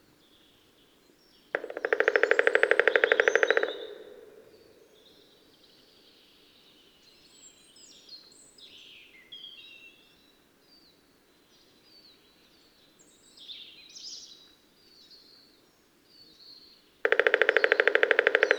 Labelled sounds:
Eurasian Three-toed Woodpecker (Picoides tridactylus)
- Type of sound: drumming